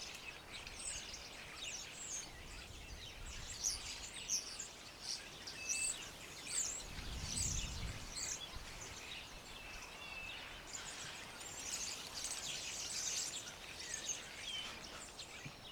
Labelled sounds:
Common Starling (Sturnus vulgaris)
- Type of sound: call